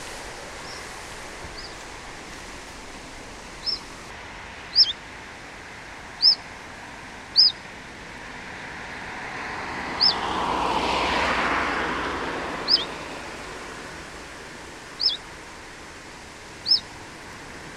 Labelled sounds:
Common Chiffchaff (Phylloscopus collybita)
- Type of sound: call
- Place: Ljungens camping, Falsterbo, Skåne län, Sweden
- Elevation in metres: 0
- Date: 2016-09-30 16:30
- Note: Group of three Phylloscopus sized similar sounding birds briefly seen. Hid in bushes, quickly appeared, hovered for part of a second and dove back into hiding. Same group of birds as XC336679, XC336674. Similar to "sweeo"-calling Chiffchaff, which a 2014 study now clearly indicates as being a Phylloscopus collybita call, see Occurrence of the alternative call of Common Chiffchaff in Finland and Estonia. The particular individual tested was Ph. c. abietinus, but that doesn't exclude Ph. c. collybita from making the sweeo call too. The call isn't necessarily restricted to juvenile birds. Chiffchaffs with regular calls and willow warblers in close vicinity